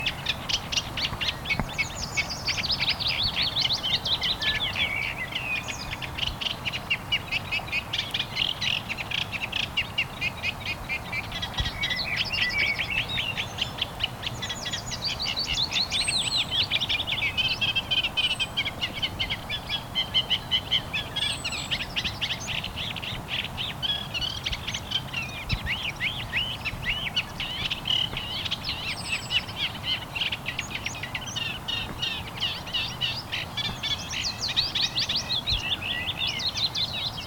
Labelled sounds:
Eurasian Reed Warbler (Acrocephalus scirpaceus)
- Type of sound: song
- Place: Falsterbo, Nabben - the tip only, Sweden
- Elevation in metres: 2
- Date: 2010-05-20 12:08
- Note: A high pitch resembling possible a robin, black bird or another species is also heard - it is not a Eurasian Penduline Tit